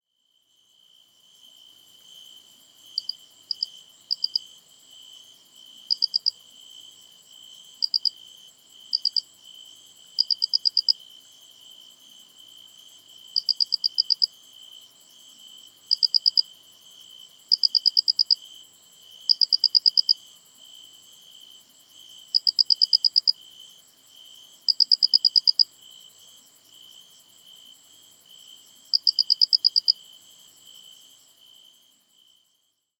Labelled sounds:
Loxoblemmus doenitzi
- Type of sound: calling song
- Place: Jiuduansha Wetland National Nature Reserve, Shanghai, China
- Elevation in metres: 0
- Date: 2023-09-06 21:41